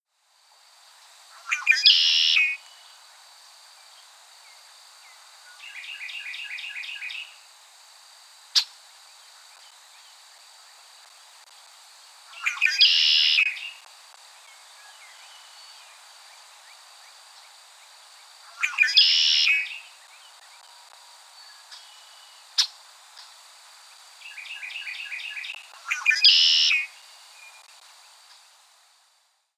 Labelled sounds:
Red-winged Blackbird (Agelaius phoeniceus)
- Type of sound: call, song
- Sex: male
- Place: Plauche camp, Plaucheville, Avoyelles Parish, Louisiana, United States
- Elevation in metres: 10
- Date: 2017-04-06 08:20
- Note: Field Number: LA2017 JRS 34